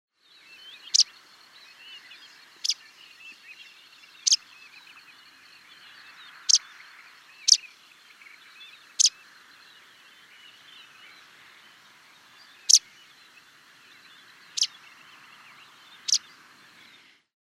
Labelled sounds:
African Pipit (Anthus cinnamomeus)
- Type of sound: call
- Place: Plains around Chelinda, Nyika NP, Malawi
- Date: 2017-12-11 17:30